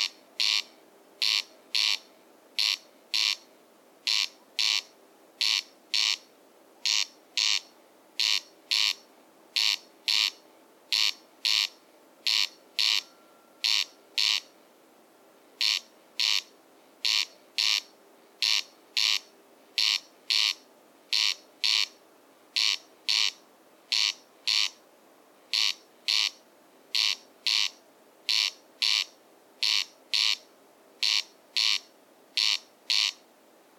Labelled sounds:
Corn Crake (Crex crex)
- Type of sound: song